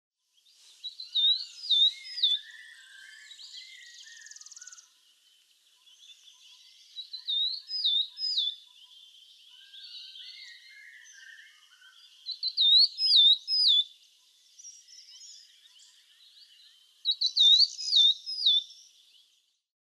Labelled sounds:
Bar-throated Minla (Actinodura strigula)
- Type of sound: song
- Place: Upper Mandala road, Arrunachal Pradesh, India
- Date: 2018-04-05 06:45